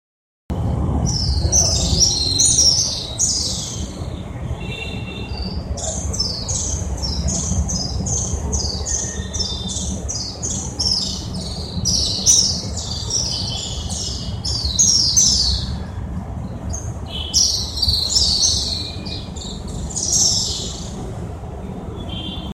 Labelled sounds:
Little Swift (Apus affinis)
- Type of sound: call
- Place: Veterinary Hospital (near Chennai), Chennai, Tamil Nadu, India
- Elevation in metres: 10
- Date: 2017-08-09 17:00
- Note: Numerous birds nesting under the portico of Dean office calling